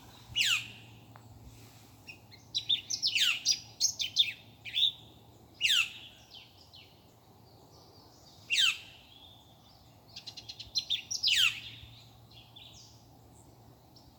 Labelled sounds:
Australasian Figbird (Sphecotheres vieilloti)
- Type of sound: song
- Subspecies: ashbyi
- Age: adult
- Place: Holmes, Darwin Municipality, Northern Territory, Australia
- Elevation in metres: 10
- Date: 2021-07-11 08:29